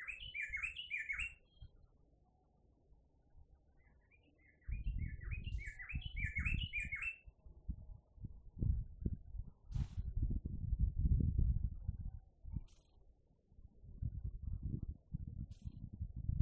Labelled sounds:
White-browed Robin-Chat (Cossypha heuglini)